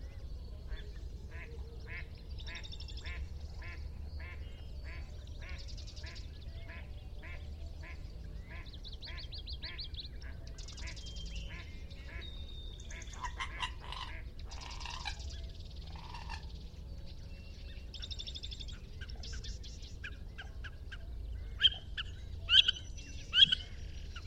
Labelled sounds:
Black-necked Grebe (Podiceps nigricollis)
- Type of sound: call